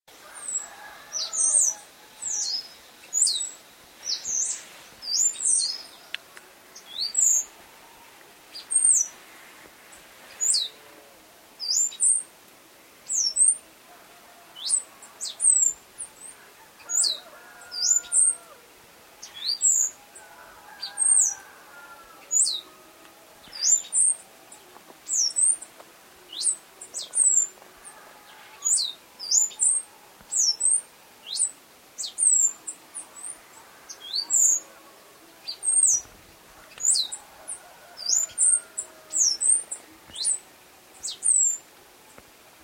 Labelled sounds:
Grey-browed Brushfinch (Arremon assimilis)
- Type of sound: song
- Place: San Lorenzo, Amazonas, Peru
- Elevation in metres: 2800
- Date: 2014-08-28 08:00
- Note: In dense scrub near temperate forest